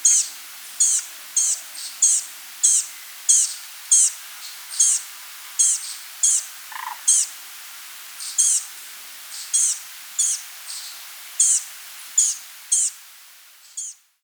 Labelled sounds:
Blue-grey Gnatcatcher (Polioptila caerulea)
- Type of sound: begging call